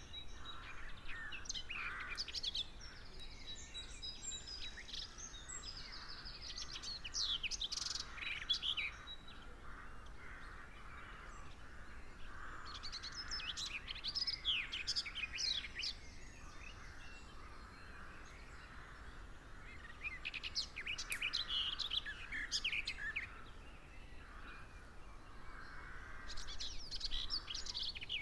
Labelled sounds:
Garden Warbler (Sylvia borin)
- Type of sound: song